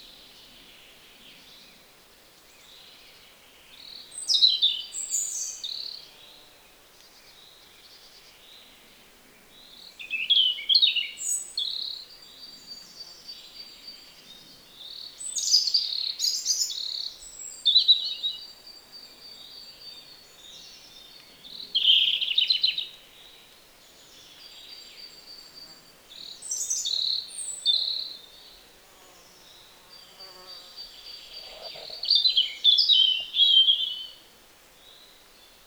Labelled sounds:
European Robin (Erithacus rubecula)
- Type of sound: song